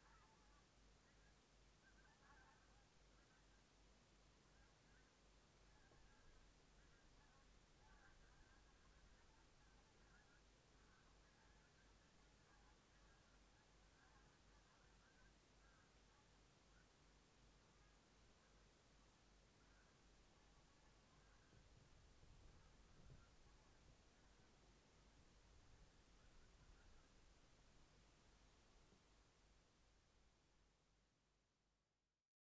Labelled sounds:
Pink-footed Goose (Anser brachyrhynchus)
- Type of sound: nocturnal flight call